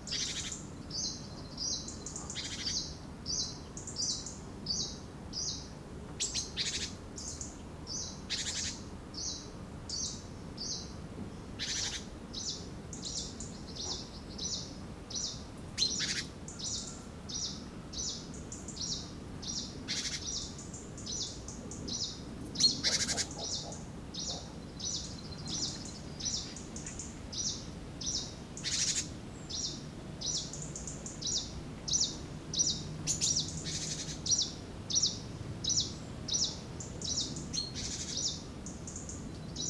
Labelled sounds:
Greenish Warbler (Phylloscopus trochiloides)
- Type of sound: call